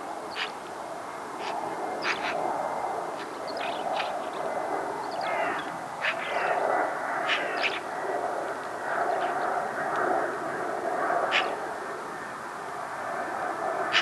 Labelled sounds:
Eurasian Magpie (Pica pica)
- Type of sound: call